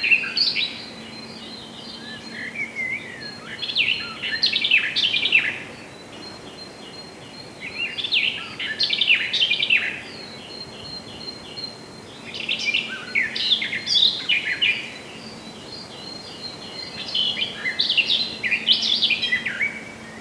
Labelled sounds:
Garden Warbler (Sylvia borin)
- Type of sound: song